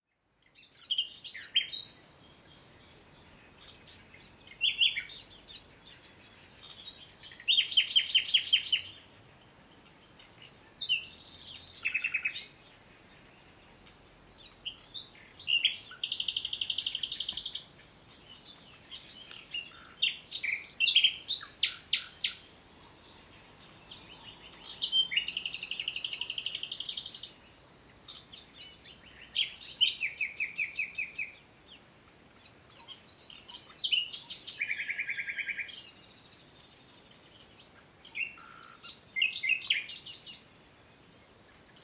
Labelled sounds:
Common Nightingale (Luscinia megarhynchos)
- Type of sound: song
- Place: Santiago (near Tavira), Tavira, Faro, Portugal
- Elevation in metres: 10
- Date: 2020-04-11 20:20